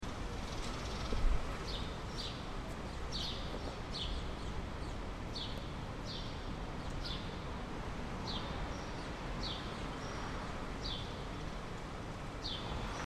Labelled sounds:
House Sparrow (Passer domesticus)
- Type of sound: call
- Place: Albert St/Nicholson St (near Melbourne), Victoria, Australia
- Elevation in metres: 50
- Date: 2011-12-29 13:00
- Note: A group of birds perching on an office building